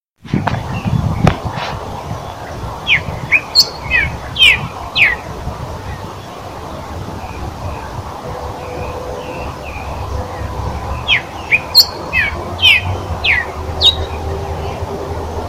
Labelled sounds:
Olivaceous Saltator (Saltator olivascens)
- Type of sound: song
- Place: Urb. El Trigal, Palavecino, Lara, Venezuela
- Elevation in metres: 420
- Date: 2017-11-30 11:00